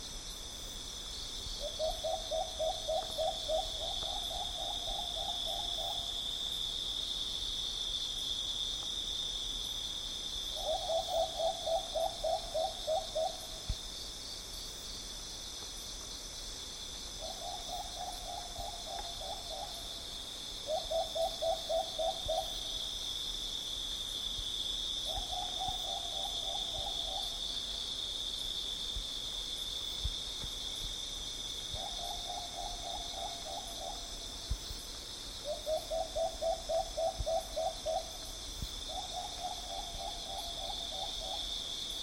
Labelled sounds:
Alor Boobook (Ninox plesseni)
- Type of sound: song
- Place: Subo, Apui, Alor, Indonesia
- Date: 2014-04-05 20:55
- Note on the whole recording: This taxon is likely to be split from Southern Boobook in future, as a full species - endemic to Alor and Pantar. This bird was also photographed. Same bird as XC 278864